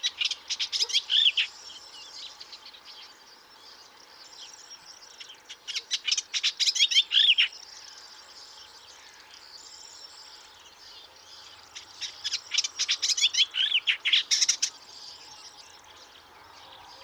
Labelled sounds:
Eastern Olivaceous Warbler (Iduna pallida)
- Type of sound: song